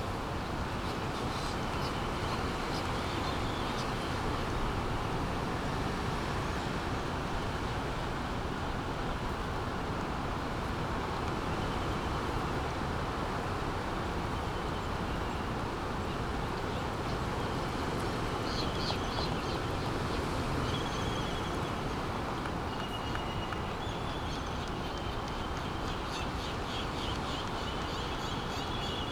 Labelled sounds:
Laysan Albatross (Phoebastria immutabilis)
- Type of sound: display